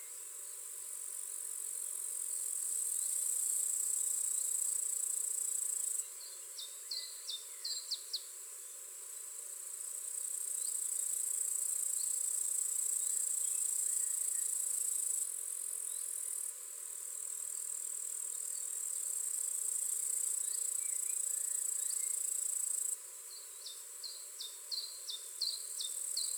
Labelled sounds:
Common Chiffchaff (Phylloscopus collybita)